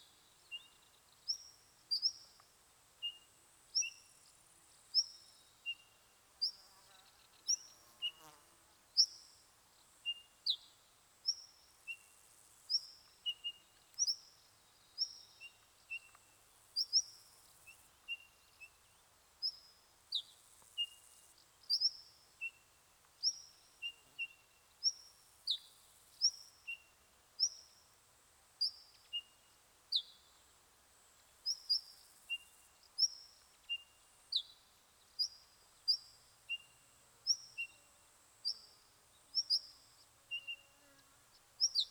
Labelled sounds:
Ortolan Bunting (Emberiza hortulana)
- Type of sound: call